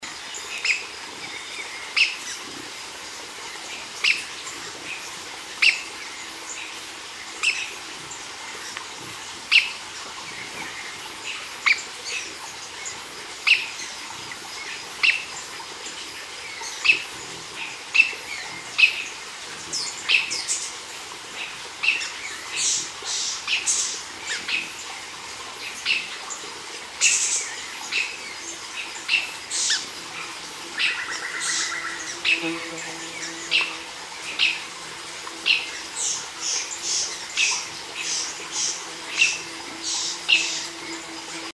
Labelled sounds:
White-shouldered Fire-eye (Pyriglena leucoptera)
- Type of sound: call
- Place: Boraceia Biological Station, SP state, Brazil
- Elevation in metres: 950
- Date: 1997-12-19 14:30
- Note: edge of montane forest - female seen